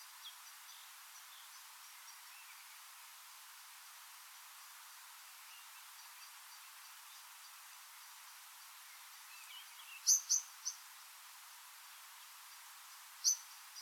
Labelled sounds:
Common Blackbird (Turdus merula)